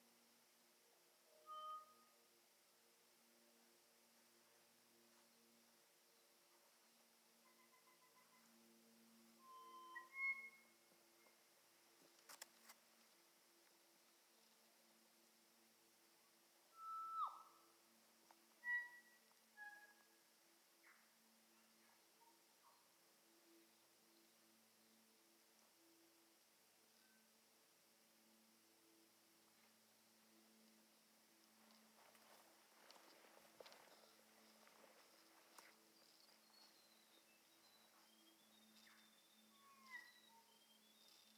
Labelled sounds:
North Island Kokako (Callaeas wilsoni)
- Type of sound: song